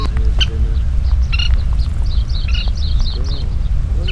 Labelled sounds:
Oriental Pratincole (Glareola maldivarum)
- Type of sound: flight call
- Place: Beijing, Beijing Shi, China
- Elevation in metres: 480
- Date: 2017-05-12 11:00